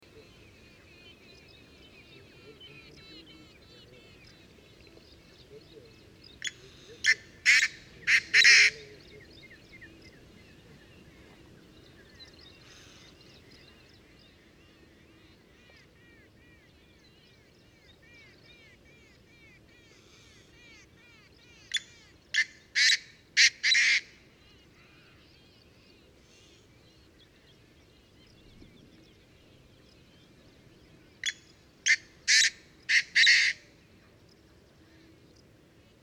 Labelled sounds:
Painted Francolin (Francolinus pictus)
- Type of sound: call
- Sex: male
- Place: Shokaliya village outskirts, Ajmer District, India
- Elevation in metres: 400
- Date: 2018-07-25 08:30